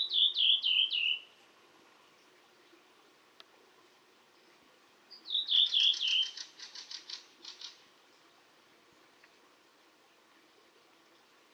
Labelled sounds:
Redwing (Turdus iliacus)
- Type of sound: song